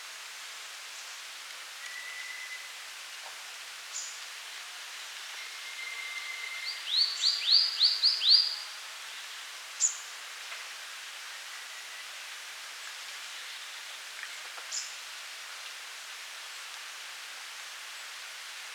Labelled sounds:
Scarlet Minivet (Pericrocotus speciosus)
- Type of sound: song